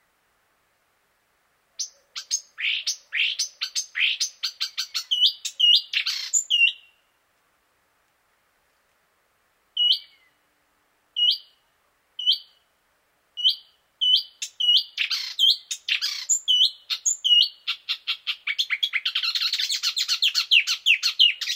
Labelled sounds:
Marsh Warbler (Acrocephalus palustris)
- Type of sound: song